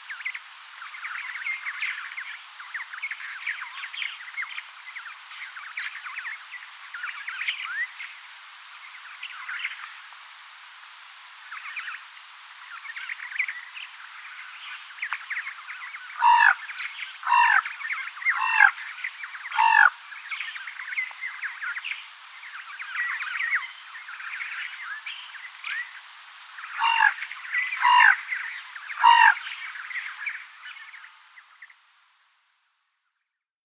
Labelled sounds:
White-necked Raven (Corvus albicollis)